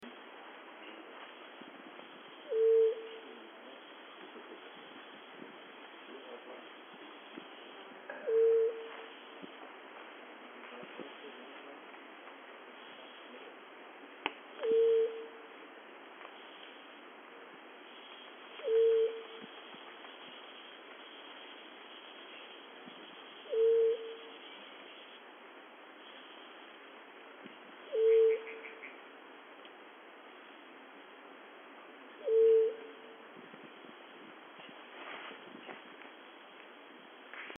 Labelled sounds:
Lined Quail-Dove (Zentrygon linearis)
- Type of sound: song
- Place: Sierra Nevada de Santa Marta, Magdalena, Colombia
- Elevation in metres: 2000
- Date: 2008-02-01 10:30